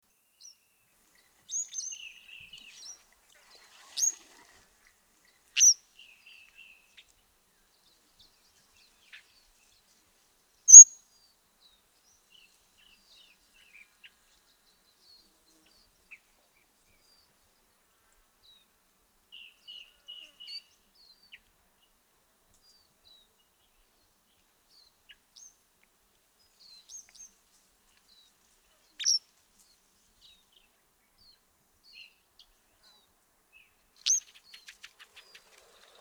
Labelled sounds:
Turquoise Parrot (Neophema pulchella)
- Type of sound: call
- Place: Binya State Forest--Wattle Dam, New South Wales, Australia
- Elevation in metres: 180
- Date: 2016-01-11 20:00
- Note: calls from a pair of birds flying from a tall tree towards a small, drying pond in the middle of dry, open woodland